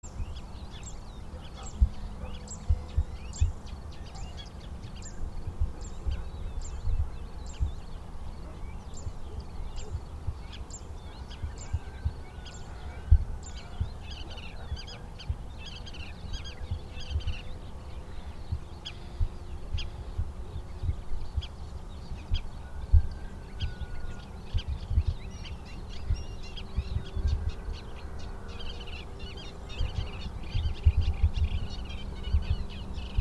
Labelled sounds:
Collared Pratincole (Glareola pratincola)
- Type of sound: song
- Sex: male
- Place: arroyo de san juan, sevilla, andalucía, Spain
- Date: 2014-05-06
- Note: A litle river with natural vegetation and plantations. Un arroyo con vegetación natural y rodeado de cultivos